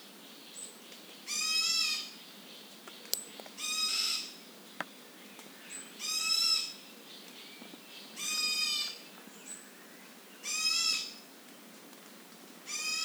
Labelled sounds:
Black Bulbul (Hypsipetes leucocephalus)
- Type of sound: call